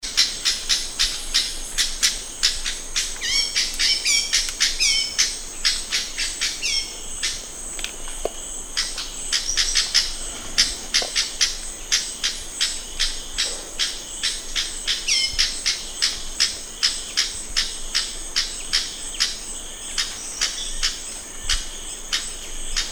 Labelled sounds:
Red-crowned Ant Tanager (Habia rubica)
- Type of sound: chamado
- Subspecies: peruviana
- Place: Fazenda Santa Carmen - MD, Porto Velho-RO, Rondônia, Brazil
- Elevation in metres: 140
- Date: 2015-11-05 10:30